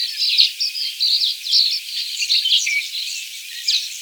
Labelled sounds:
Bronze Mannikin (Spermestes cucullata)
- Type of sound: call
- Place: Klerksdorp (near Stilfontein), Southern DC, North West, South Africa
- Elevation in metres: 1300
- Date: 2019-05-23 05:00
- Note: I think these could be Bronze Mannikins calling? In grass alongside small pan in Stilfontein, NWP. Update- confirmed as Bronze Mannikins. 24.6.2019